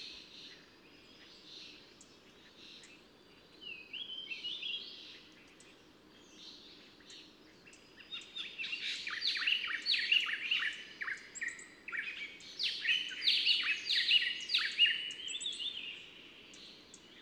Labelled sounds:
Bronzed Drongo (Dicrurus aeneus)
- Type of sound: song